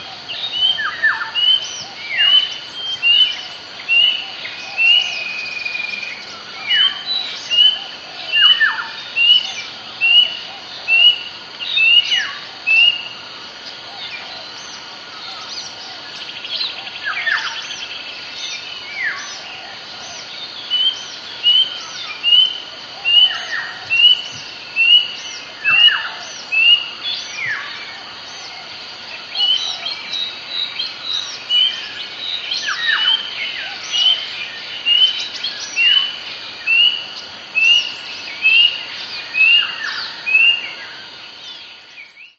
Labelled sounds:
Rusty-breasted Cuckoo (Cacomantis sepulcralis)
- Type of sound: song
- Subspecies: sepulcralis
- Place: Sungei Buloh Wetland Reserve, Singapore
- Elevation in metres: 10
- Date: 2019-06-05 07:30